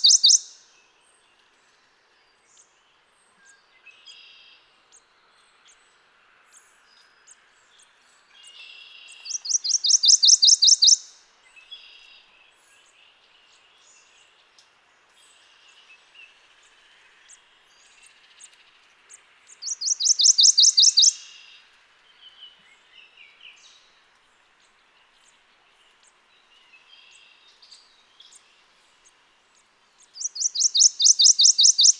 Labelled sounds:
Prothonotary Warbler (Protonotaria citrea)